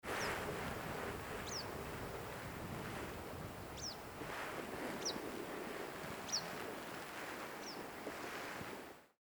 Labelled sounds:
Western Yellow Wagtail (Motacilla flava)
- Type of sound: flight call
- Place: Winscar Reservoir, South Yorkshire, England, United Kingdom
- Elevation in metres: 360
- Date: 2020-09-10 10:55